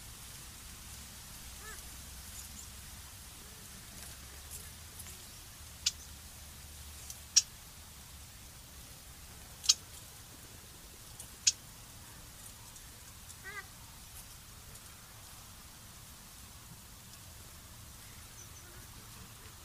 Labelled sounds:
African Reed Warbler (Acrocephalus baeticatus)